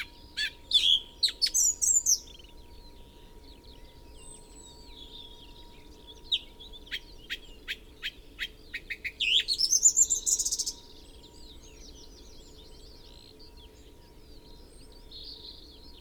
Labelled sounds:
Song Thrush (Turdus philomelos)
- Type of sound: song